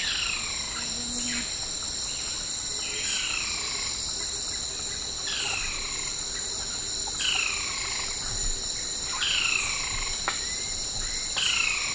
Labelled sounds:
Olive-backed Foliage-gleaner (Automolus infuscatus)